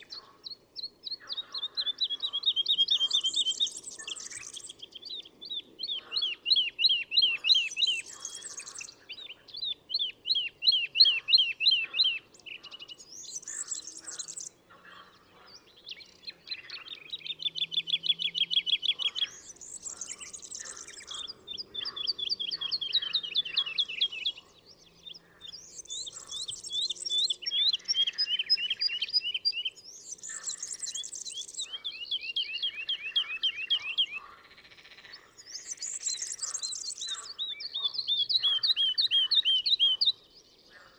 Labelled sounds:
Woodlark (Lullula arborea)
- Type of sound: song